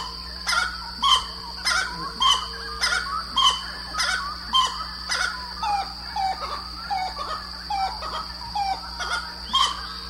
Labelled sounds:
Grey-cowled Wood Rail (Aramides cajaneus)
- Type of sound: song